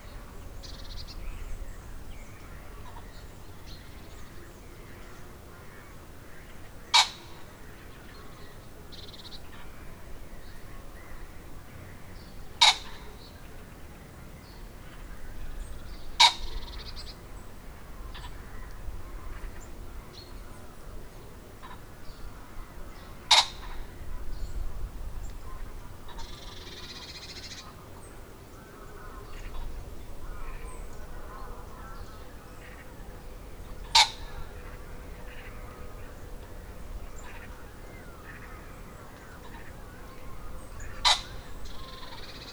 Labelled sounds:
Common Pheasant (Phasianus colchicus)
- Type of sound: call